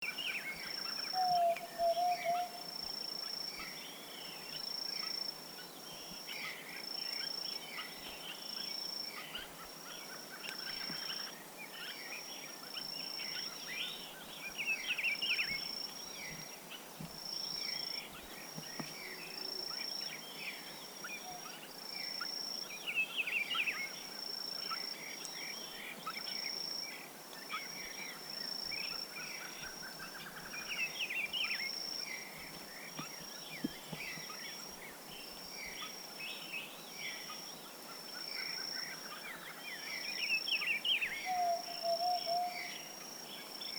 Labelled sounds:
Yellow-legged Tinamou (Crypturellus noctivagus)
- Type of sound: song
- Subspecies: zabele
- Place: Conde, State of Bahia, Brazil
- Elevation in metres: 100
- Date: 2014-02-03 06:00
- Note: FCF737 - Fonoteca Casa da Floresta